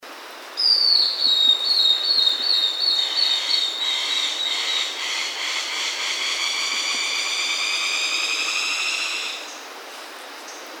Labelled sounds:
Long-tailed Broadbill (Psarisomus dalhousiae)
- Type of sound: song
- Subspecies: psittacinus
- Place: Bukit Fraser, border of Pahang and Selangor, Malaysia
- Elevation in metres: 1250
- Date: 2008-06-08 18:03
- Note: Darn barbet wrecked the recording!